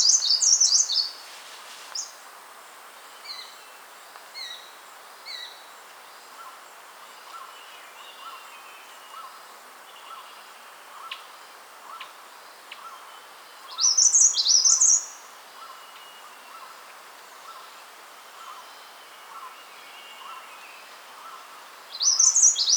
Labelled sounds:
Davison's Leaf Warbler (Phylloscopus intensior)